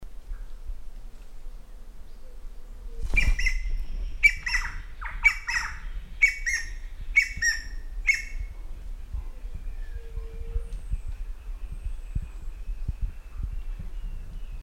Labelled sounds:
Great Rufous Woodcreeper (Xiphocolaptes major)
- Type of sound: song
- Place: Mojos province, Beni department, Bolivia
- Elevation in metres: 155
- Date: 2006-08-15 07:50